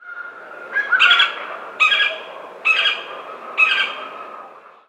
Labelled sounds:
Velasquez's Woodpecker (Melanerpes santacruzi)
- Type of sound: song
- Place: Xalapa Enríquez, Xalapa, Veracruz, Mexico
- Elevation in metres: 1400
- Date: 2016-08-05 08:00
- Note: Periurban area near to parque El Haya. Code: HAYA052774Melanerpes_aurifrons